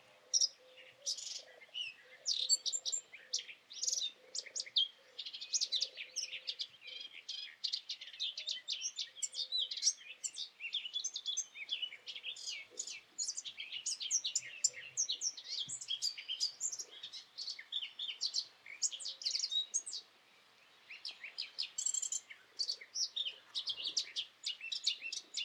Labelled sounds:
Eurasian Blackcap (Sylvia atricapilla)